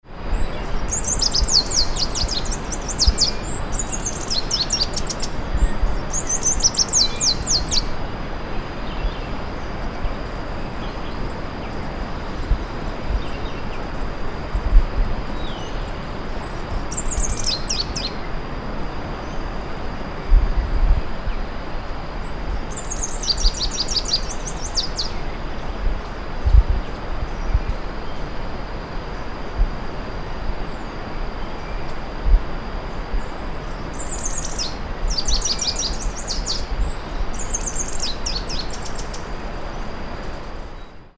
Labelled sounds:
Choco Brushfinch (Atlapetes crassus)
- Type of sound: call, song
- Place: Montezuma Peak Road, Pueblo Rico, Risaralda, W Andes - Tatama National Park, Colombia
- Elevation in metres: 1400
- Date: 2010-02-03 6:00
- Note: 2 birds present (just one singing, I think)